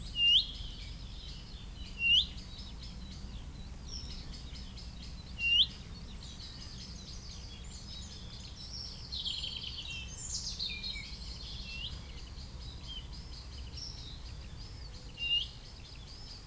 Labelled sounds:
Willow Warbler (Phylloscopus trochilus)